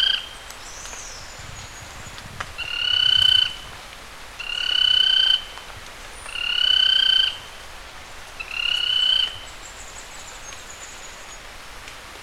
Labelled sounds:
Spillmann's Tapaculo (Scytalopus spillmanni)
- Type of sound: song